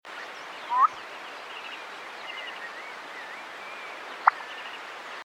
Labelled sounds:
Black-bellied Bustard (Lissotis melanogaster)
- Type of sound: Call
- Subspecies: notophila
- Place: Kruger NP, South Africa
- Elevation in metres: 300
- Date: 2009-12-26 6:14